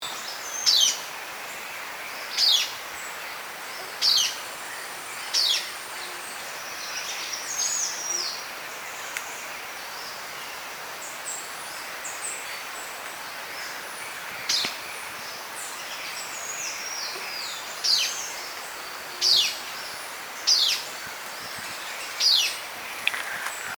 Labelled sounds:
Black-capped Foliage-gleaner (Philydor atricapillus)
- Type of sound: call
- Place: Red Trail, Reserva Ecologica Guapiaçu, RJ, Brazil
- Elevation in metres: 900
- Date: 2017-11-12 11:00
- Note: Foraging in understory of mature Atlantic rain forest, about 30ft away